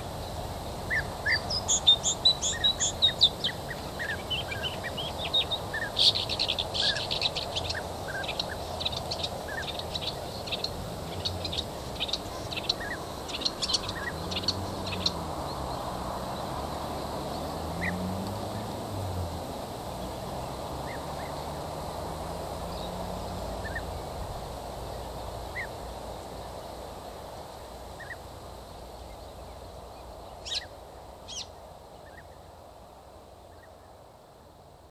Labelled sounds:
Woodchat Shrike (Lanius senator)
- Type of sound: song